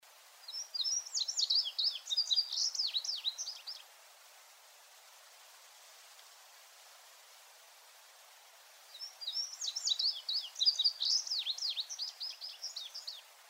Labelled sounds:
Indigo Bunting (Passerina cyanea)
- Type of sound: song
- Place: Raven Run, Fayette County, Kentucky, United States
- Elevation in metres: 280
- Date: 2015-05-22 09:00